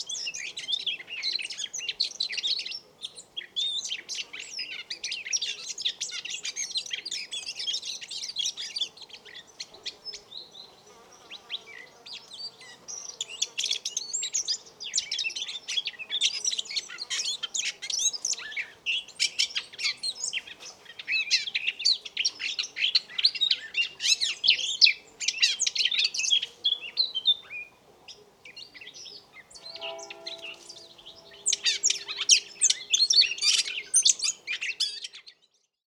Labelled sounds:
Eurasian Blackcap (Sylvia atricapilla)
- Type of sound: subsong